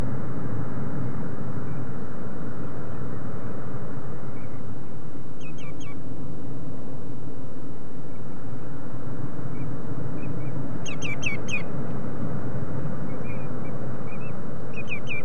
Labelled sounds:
Common Greenshank (Tringa nebularia)
- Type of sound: flight call
- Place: Tacumshane, Wexford, County Wexford, Ireland
- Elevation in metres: 0
- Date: 2022-01-12 08:00